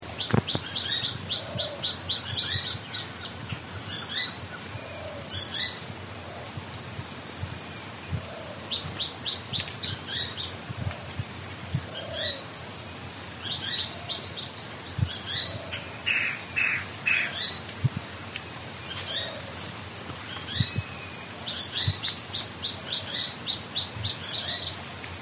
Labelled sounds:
'Fuscous Flycatcher sp.nov.' (Cnemotriccus sp)
- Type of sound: call
- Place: Cerro Asunta Pata, La Paz, Bolivia
- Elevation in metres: 850
- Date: 1997-06-21 08:16
- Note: Not seen. Two birds. After playback. At 1350 m